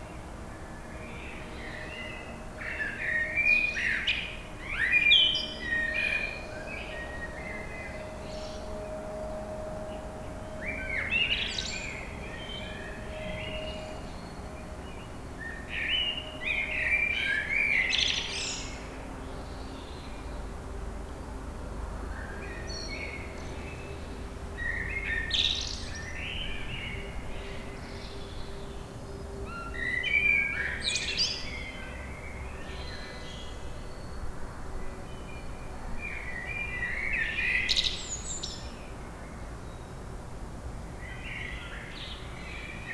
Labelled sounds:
Common Blackbird (Turdus merula)
- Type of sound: song